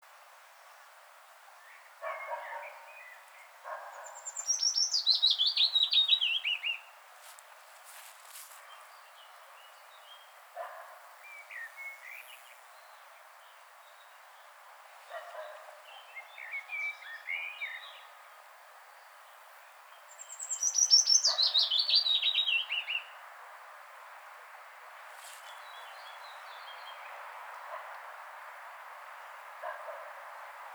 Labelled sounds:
Willow Warbler (Phylloscopus trochilus)
- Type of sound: song
- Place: Szydłowo (near Pawłowo), Mława County, Masovian Voivodeship, Poland
- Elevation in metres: 160
- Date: 2012-06-07 15:00
- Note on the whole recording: Habitat: mixed forest, near the village